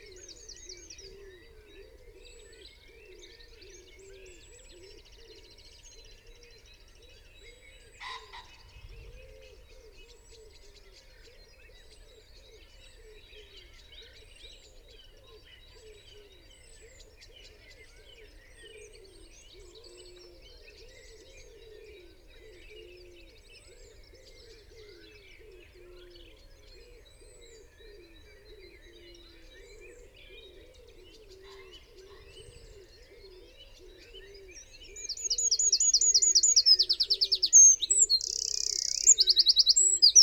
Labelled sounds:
Eurasian Wren (Troglodytes troglodytes)
- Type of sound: song